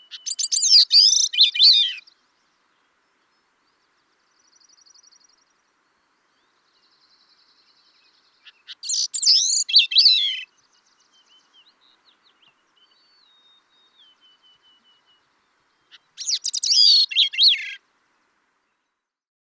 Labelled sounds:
Grey-cheeked Thrush (Catharus minimus)
- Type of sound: song